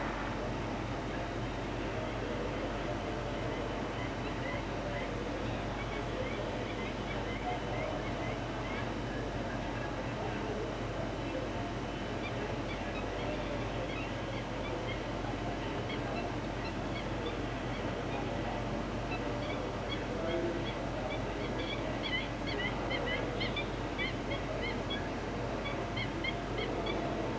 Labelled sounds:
Black-winged Stilt (Himantopus himantopus)
- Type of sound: nocturnal flight call
- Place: Plaça Vila VNG - Catalunya, Spain
- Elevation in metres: 20
- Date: 2023-06-05 23:00